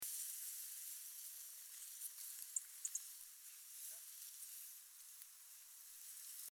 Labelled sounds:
Rustic Bunting (Emberiza rustica)
- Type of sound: call
- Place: Angarnsjöängen, Vallentuna Municipality, Stockholm County, Sweden
- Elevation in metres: 10
- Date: 2022-09-18 15:15